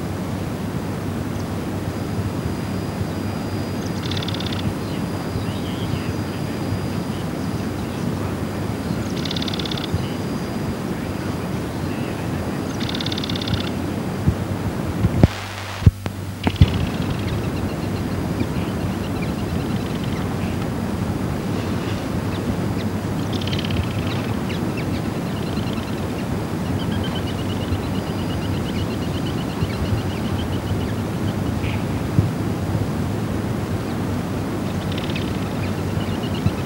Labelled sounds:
Greyish Miner (Geositta maritima)